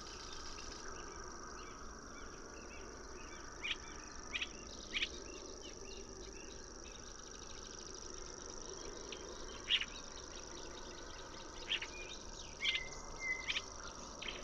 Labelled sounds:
Marsh Warbler (Acrocephalus palustris)